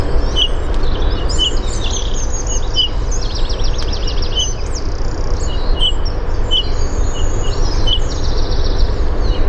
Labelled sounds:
Eurasian Bullfinch (Pyrrhula pyrrhula)
- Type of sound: call
- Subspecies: pileata
- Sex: female
- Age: adult
- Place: Wychavon District (near Hartlebury), Worcestershire, England, United Kingdom
- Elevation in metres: 60
- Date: 2024-02-27 08:00
- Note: No modification. A pair contact calling. Female loudest call. Recorded along a canal towpath, birds calling from tangeled hawthorn hedge